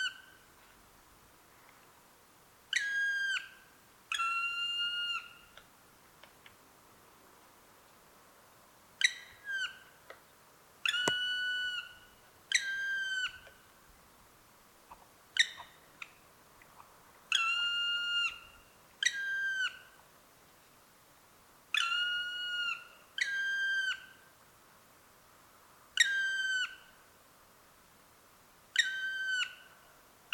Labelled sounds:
Black Woodpecker (Dryocopus martius)